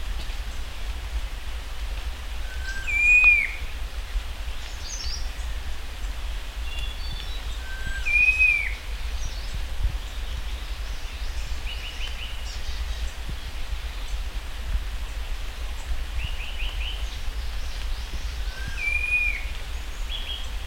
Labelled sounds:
Red-tailed Laughingthrush (Trochalopteron milnei)
- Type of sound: call, song
- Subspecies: sinianum
- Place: Mangshan Nature Reserve, Hunan, China
- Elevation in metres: 1300
- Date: 2015-04-10 08:56
- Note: One bird calling from a perch win the rest of the flock silent. Responding to playback of its own call. The bird has an alternate call, more aggressive, that i was not able to record